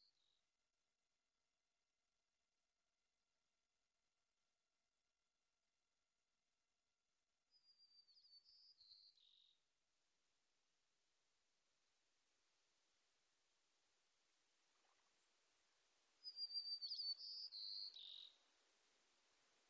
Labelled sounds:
White-crowned Sparrow (Zonotrichia leucophrys)
- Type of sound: song